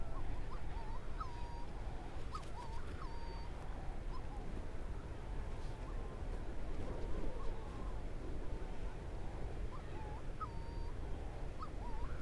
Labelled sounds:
Manx Shearwater (Puffinus puffinus)
- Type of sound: call, flight call, wing beats
- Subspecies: puffinus
- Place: Marloes and St. Brides, Pembrokeshire, Wales, United Kingdom
- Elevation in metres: 20
- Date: 2016-05-17 23:03